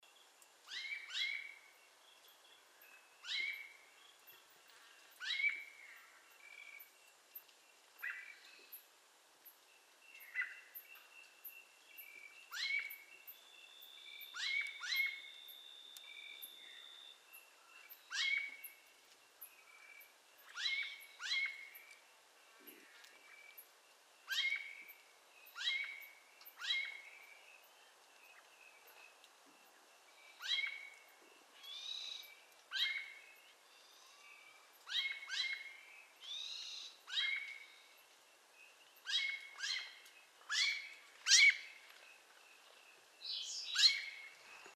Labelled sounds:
White-throated Thrush (Turdus assimilis)
- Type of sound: call
- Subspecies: calliphthongus
- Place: Arroyo Hondo, Km 260 on Carretera 16 west of Yécora, Sonora, Mexico
- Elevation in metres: 1600
- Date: 2018-05-16 19:29
- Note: not seen; calling down canyon, then flew up canyon by me at the end; location = El Aguajito to me